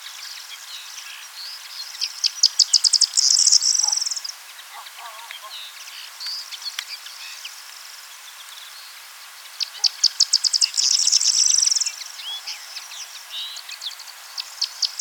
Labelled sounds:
Corn Bunting (Emberiza calandra)
- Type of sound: song
- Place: Montiano, Grosseto, Italy
- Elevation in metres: 150
- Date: 2007-03-16 17:30